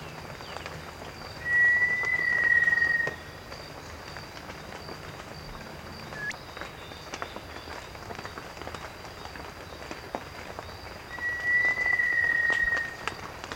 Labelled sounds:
Little Tinamou (Crypturellus soui)
- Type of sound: song